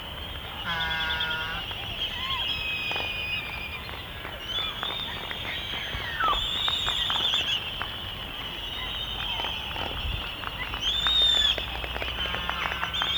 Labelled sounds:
Laysan Albatross (Phoebastria immutabilis)
- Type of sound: call